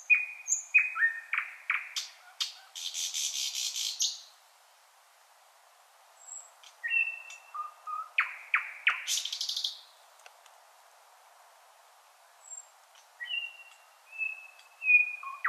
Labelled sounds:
Thrush Nightingale (Luscinia luscinia)
- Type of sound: song